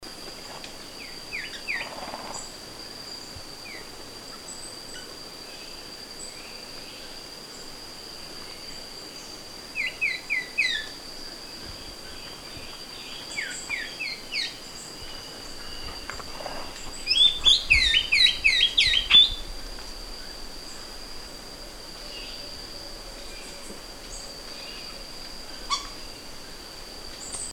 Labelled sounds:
Guadalcanal Honeyeater (Guadalcanaria inexpectata)
- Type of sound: call
- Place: Chupukama Ridge Guadalcanal 1400m, Solomon Islands
- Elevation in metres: 1400
- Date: 2015-09-15 17:09
- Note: Several birds milling around in the canopy, presumably near flowering canopy trees